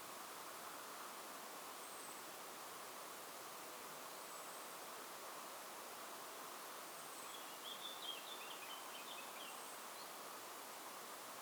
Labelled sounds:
European Robin (Erithacus rubecula)
- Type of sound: call